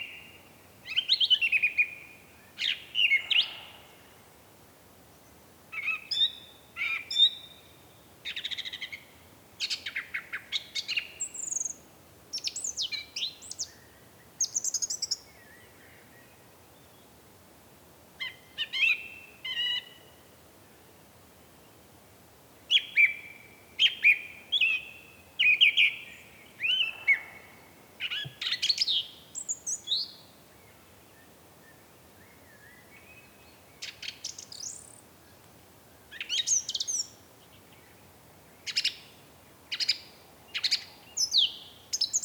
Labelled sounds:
Song Thrush (Turdus philomelos)
- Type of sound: song